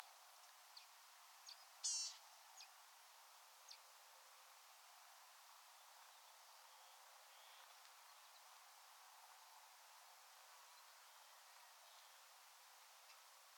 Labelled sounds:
Blue-grey Gnatcatcher (Polioptila caerulea)
- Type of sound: call
- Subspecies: obscura
- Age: adult
- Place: Wittmann, Maricopa County, Arizona, United States
- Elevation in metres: 480
- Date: 2019-12-13 12:09